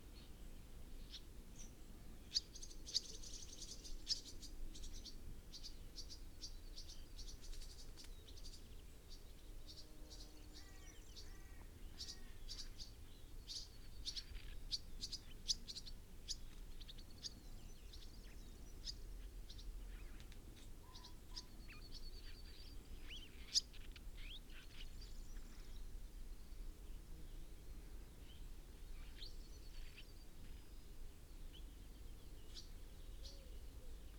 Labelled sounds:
Barn Swallow (Hirundo rustica)
- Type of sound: call
- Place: Ryedale District (near Helperthorpe), North Yorkshire, England, United Kingdom
- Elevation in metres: 90
- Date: 2014-06-25 06:59